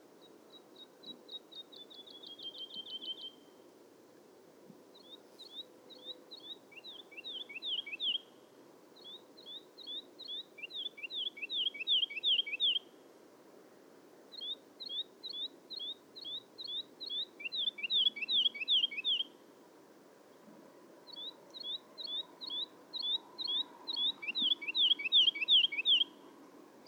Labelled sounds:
Woodlark (Lullula arborea)
- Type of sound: song
- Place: Kåddis, Umeå, Västerbottens län, Sweden
- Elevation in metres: 60
- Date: 2018-05-10 20:00